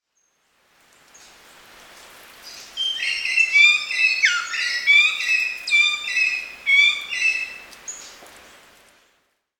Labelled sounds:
Belford's Melidectes (Melidectes belfordi)
- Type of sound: song
- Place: near Kumul Lodge, Enga province, Papua New Guinea
- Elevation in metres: 2400
- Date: 2012-07-24 07:30